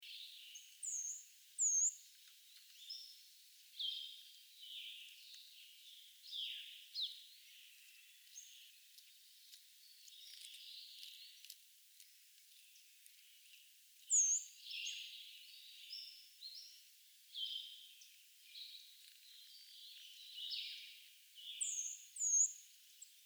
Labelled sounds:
Brown Creeper (Certhia americana)
- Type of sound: call
- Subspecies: albescens
- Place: West Turkey Creek, Chiricahua Mtns, Cochise County, Arizona, United States
- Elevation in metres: 1900
- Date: 2020-07-01 07:15
- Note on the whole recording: two birds present